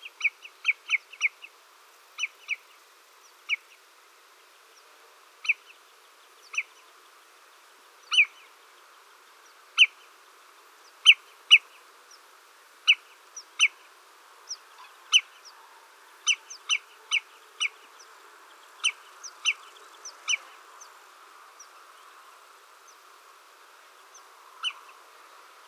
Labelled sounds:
Common Greenshank (Tringa nebularia)
- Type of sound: call